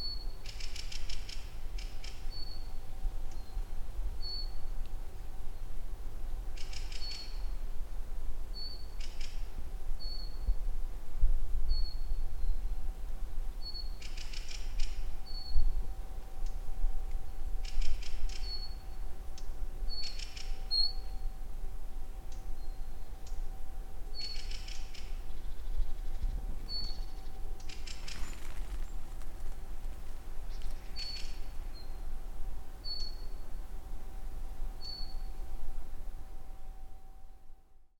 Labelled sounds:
Common Chiffchaff (Phylloscopus collybita)
- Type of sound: call